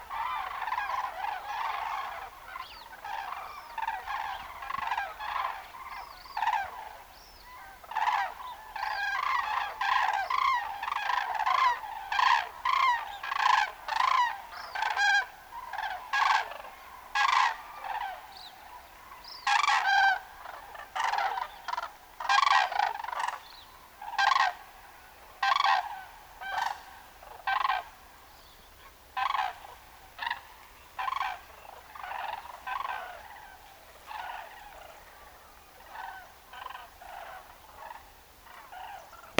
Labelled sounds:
Common Crane (Grus grus)
- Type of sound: flight call
- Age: adult, juvenile
- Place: Vega de Toledo (near La Puebla de Montalbán), Toledo, Castilla-La Mancha, Spain
- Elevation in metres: 420
- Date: 2020-12-20 17:30
- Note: Birds in flight and landing in roost